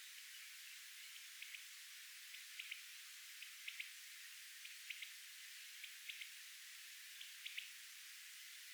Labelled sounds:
Common Quail (Coturnix coturnix)
- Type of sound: nocturnal flight call, song
- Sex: male
- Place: Tombeek Kerkstraat (near Overijse), Vlaams-Brabant, Vlaanderen, Belgium
- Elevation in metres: 50
- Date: 2021-06-02 04:00